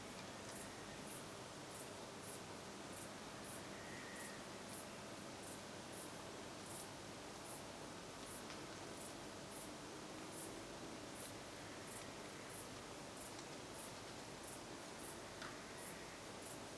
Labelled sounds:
Western Barn Owl (Tyto alba)
- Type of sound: flight call